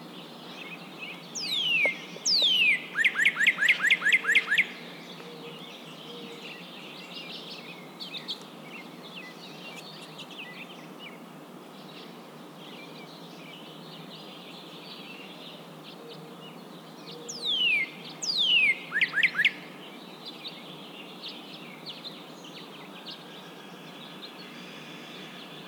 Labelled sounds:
Northern Cardinal (Cardinalis cardinalis)
- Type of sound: song